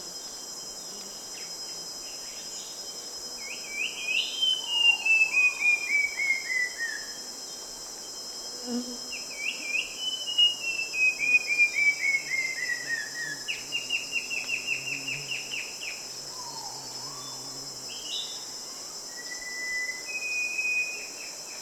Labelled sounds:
Rufous-crowned Babbler (Malacopteron magnum)
- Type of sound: song